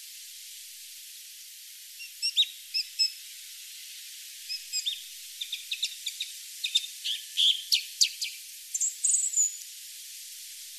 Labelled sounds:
Song Thrush (Turdus philomelos)
- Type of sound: song